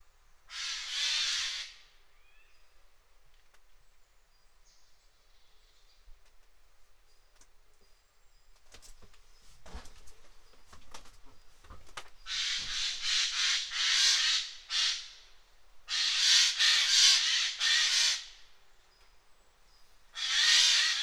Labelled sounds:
Eurasian Jay (Garrulus glandarius)
- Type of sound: call
- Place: Galez, Hautes-Pyrénées, Occitanie, France
- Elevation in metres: 460
- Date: 2020-07-25 12:07
- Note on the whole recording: Tascam DR05 - Dodotronic parabole AOL